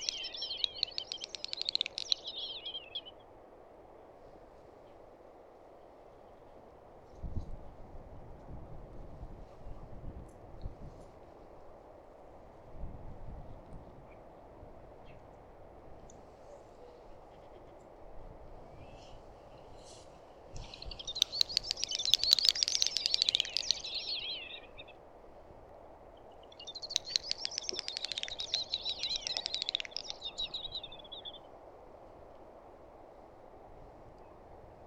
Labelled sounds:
Great Snipe (Gallinago media)
- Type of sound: song